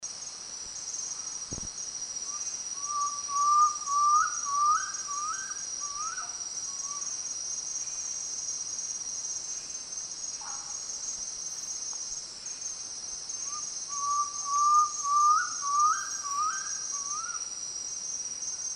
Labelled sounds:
Oriental Bay Owl (Phodilus badius)
- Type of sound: song
- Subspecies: badius
- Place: Khao Nor Chu Chi, Krabi, Thailand
- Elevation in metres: 70
- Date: 2012-12-17 19:12
- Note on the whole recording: Recorded from a rubber plantation at KNC, near the edge of secondary forest (GPS coordinates not exact) after dusk. The owl was calling from the nearby understory of the forest. It was seen shortly after this recording, giving great views at near eye level. The bird also hung vertically from a tree trunk (not while calling), and then disappeared into the forest. Spectacular!